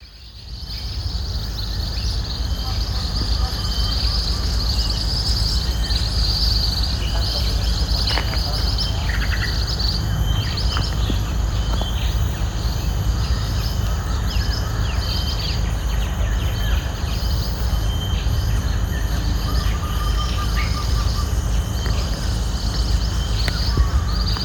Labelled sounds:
Ashy Minivet (Pericrocotus divaricatus)
- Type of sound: call
- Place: Singapore
- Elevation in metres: 50
- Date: 2021-03-20 10:00